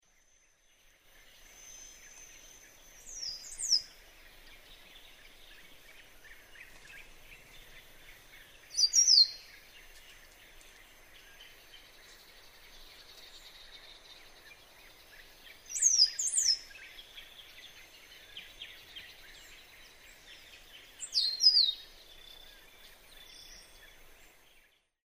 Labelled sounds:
Thick-billed Seedeater (Crithagra burtoni)
- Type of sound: call
- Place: Ruhija, Bwindi Impenetrable Forest, Kisoro, Western Region, Uganda
- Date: 2022-06-29 09:00
- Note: Short song or call